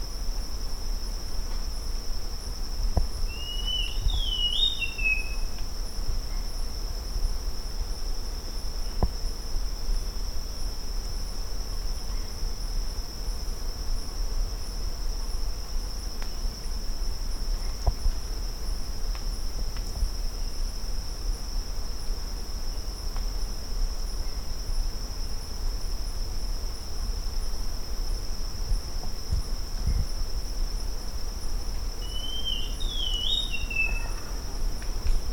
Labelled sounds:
Foothill Schiffornis (Schiffornis aenea)
- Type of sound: song